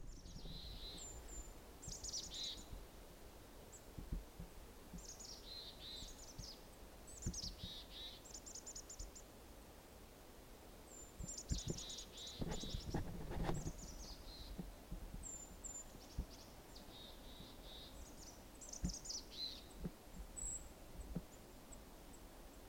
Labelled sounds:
Mountain Chickadee (Poecile gambeli)
- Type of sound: call
- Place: Little Belt Mountains, Dry Wolf Creek area, Judith Basin County, Montana, United States
- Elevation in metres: 1700
- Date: 2016-03-18 15:11